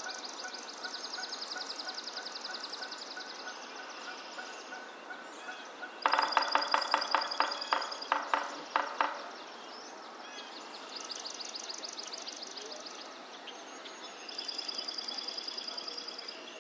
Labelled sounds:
Yellow-bellied Sapsucker (Sphyrapicus varius)
- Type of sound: drumming